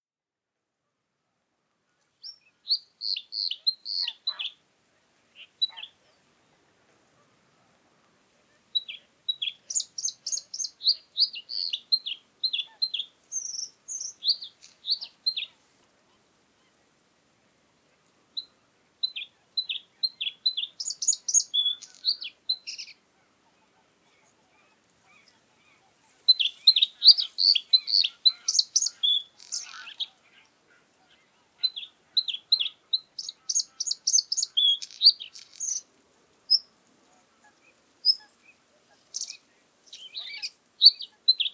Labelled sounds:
Bluethroat (Luscinia svecica)
- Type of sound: imitation, song
- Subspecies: cyanecula
- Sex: male
- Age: adult
- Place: Waterrijk-Oost, Netherlands
- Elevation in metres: 10
- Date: 2021-04-11 08:34